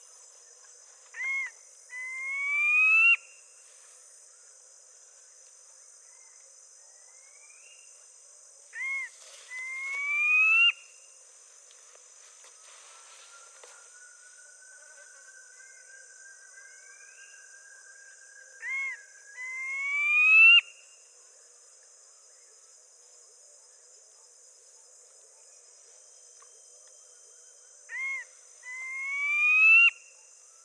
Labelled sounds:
Brown Quail (Synoicus ypsilophorus)
- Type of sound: song
- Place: Nimbokrang, Papua, Indonesia
- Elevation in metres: 70
- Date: 2017-09-23 10:00